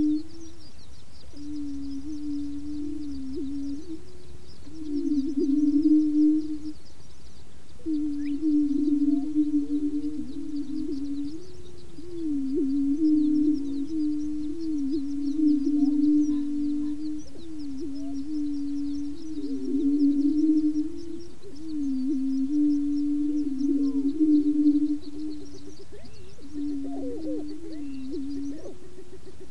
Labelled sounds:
Greater Prairie Chicken (Tympanuchus cupido)